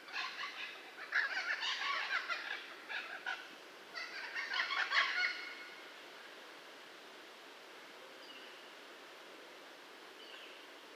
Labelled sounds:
Thick-billed Parrot (Rhynchopsitta pachyrhyncha)
- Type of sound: call